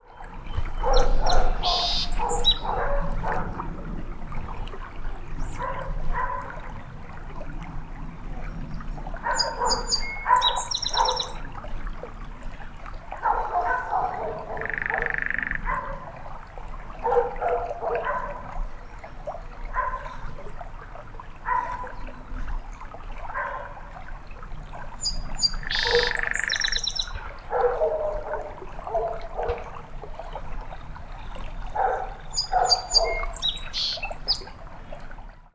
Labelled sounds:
Song Sparrow (Melospiza melodia)
- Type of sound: song
- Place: Templeton, San Luis Obispo, California, United States
- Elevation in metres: 260
- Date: 2013-03-16 17:01
- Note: Woodpecker Drumming, possibly Downy